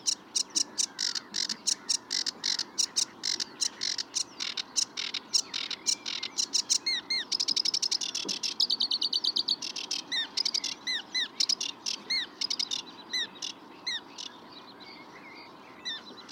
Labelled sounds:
Sedge Warbler (Acrocephalus schoenobaenus)
- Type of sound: song